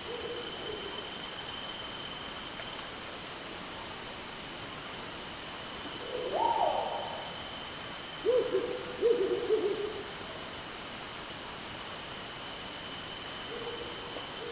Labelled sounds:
African Wood Owl (Strix woodfordii)
- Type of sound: call